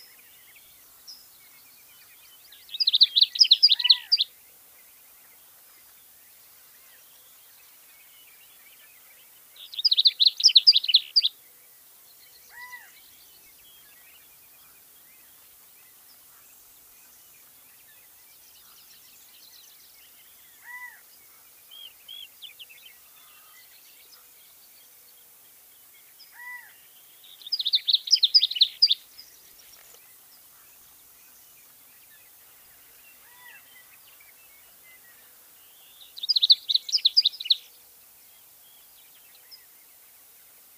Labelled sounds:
Bell's Sparrow (Artemisiospiza belli)
- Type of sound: song